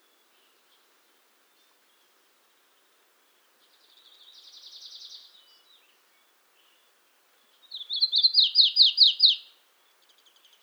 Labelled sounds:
Painted Whitestart (Myioborus pictus)